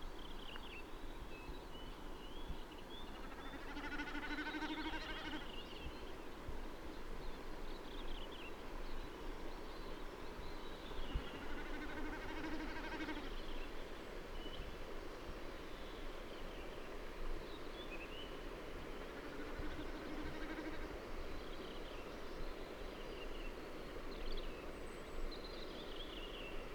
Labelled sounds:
Common Snipe (Gallinago gallinago)